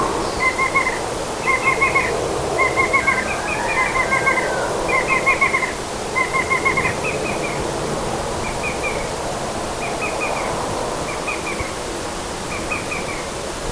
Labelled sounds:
Unicolored Tapaculo (Scytalopus unicolor)
- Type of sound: song
- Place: El Mollino, Peru
- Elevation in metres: 3400
- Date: 2016-10-23 15:30